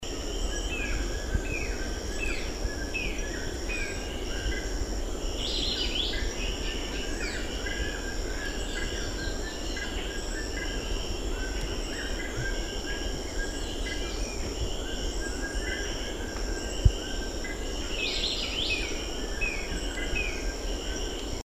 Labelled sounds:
Sclater's Antwren (Myrmotherula sclateri)
- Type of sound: song
- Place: Itaituba, Para, Brazil
- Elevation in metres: 70
- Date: 2012-10-02 08:00